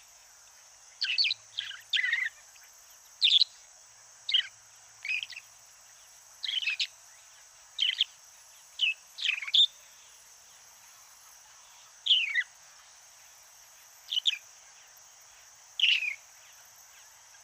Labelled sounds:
Loggerhead Shrike (Lanius ludovicianus)
- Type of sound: song